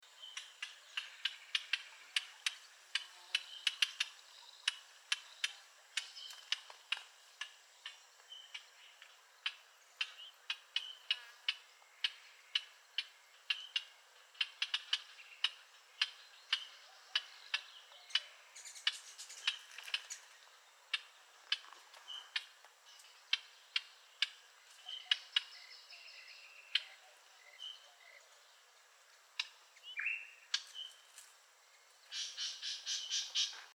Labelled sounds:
Yellow-breasted Chat (Icteria virens)
- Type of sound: call
- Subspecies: auricollis
- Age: adult
- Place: Leslie Canyon National Wildlife Refuge, Cochise County, Arizona, United States
- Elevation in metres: 1400
- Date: 2022-08-06 07:53
- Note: tick notes, another bird starting to sing near the end; 3-5 m inside dense growth